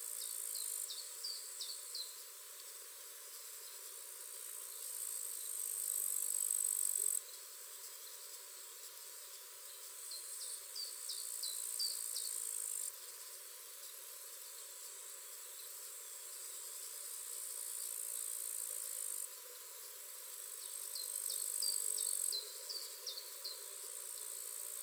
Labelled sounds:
Common Chiffchaff (Phylloscopus collybita)
- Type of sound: song